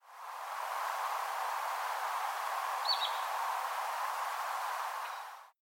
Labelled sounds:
Wood Sandpiper (Tringa glareola)
- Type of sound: nocturnal flight call
- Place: Stockholm, Stockholm Municipality, Stockholms län, Sweden
- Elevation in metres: 40
- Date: 2020-08-04 01:00